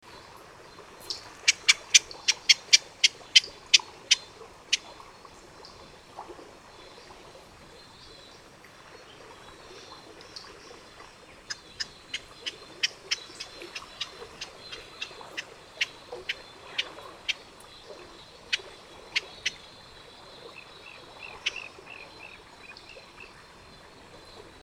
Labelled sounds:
Atherton Scrubwren (Sericornis keri)
- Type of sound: call
- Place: Mt. Lewis, Julatten, Queensland, Australia
- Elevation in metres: 1000
- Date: 2015-12-28 09:30
- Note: natural vocalization; calls from a pair of birds moving low in dense rainforest